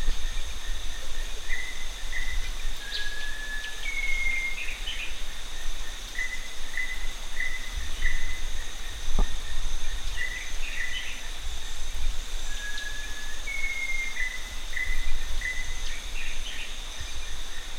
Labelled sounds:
Eastern Bearded Greenbul (Criniger chloronotus)
- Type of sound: call